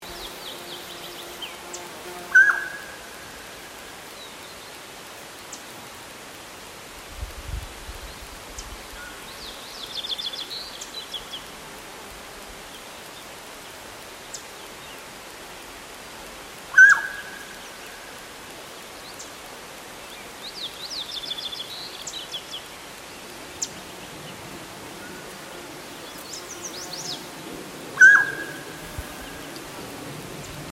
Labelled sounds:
Mountain Quail (Oreortyx pictus)
- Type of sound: song, on nest
- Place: Verdi, Sierra County, California, United States
- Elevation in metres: 2000
- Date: 2023-06-27 09:30